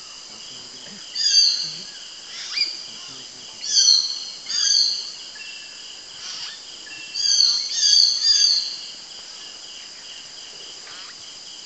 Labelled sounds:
Southern Hill Myna (Gracula indica)
- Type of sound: call